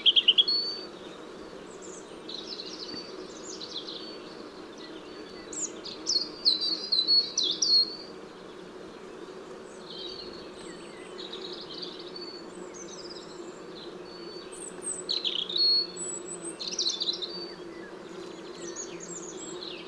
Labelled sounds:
European Robin (Erithacus rubecula)
- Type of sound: song